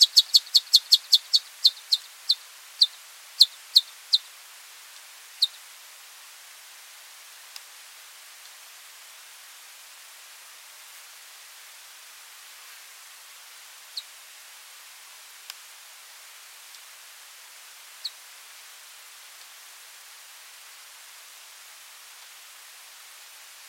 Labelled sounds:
Long-tailed Widowbird (Euplectes progne)